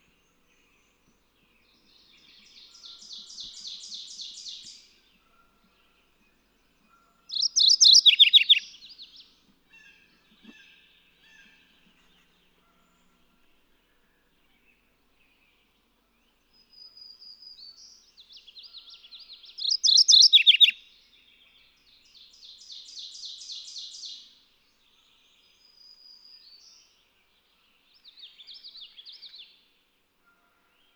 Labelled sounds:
Mourning Warbler (Geothlypis philadelphia)
- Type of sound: song